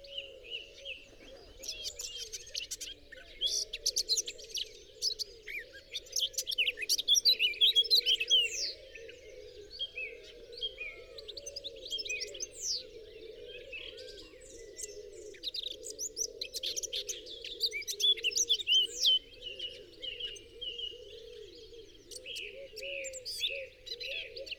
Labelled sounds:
Eurasian Blackcap (Sylvia atricapilla)
- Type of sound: song